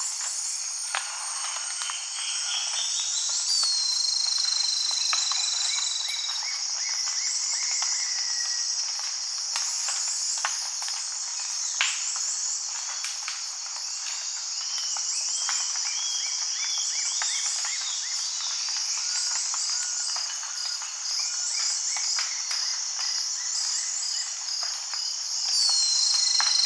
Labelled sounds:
White-chested Puffbird (Malacoptila fusca)
- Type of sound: song